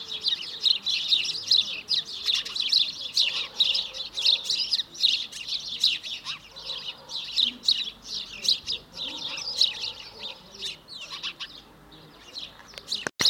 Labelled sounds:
House Sparrow (Passer domesticus)
- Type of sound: call